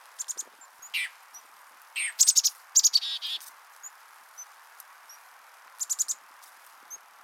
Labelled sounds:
Black-capped Chickadee (Poecile atricapillus)
- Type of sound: alarm call, call, flight call
- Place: Secaucus, Hudson County, New Jersey, United States
- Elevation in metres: 0
- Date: 2016-11-24 12:30